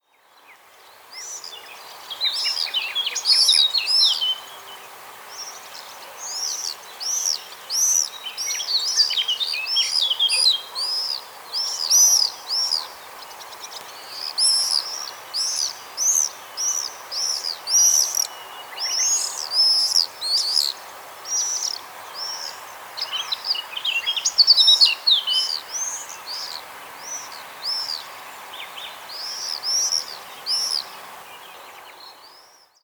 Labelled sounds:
Common Swift (Apus apus)
- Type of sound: call
- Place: Fiume Tronto, Pagliare, AP, Italy
- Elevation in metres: 40
- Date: 2017-05-01 08:00
- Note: A flock feeding over the river, together with Swifts and House martins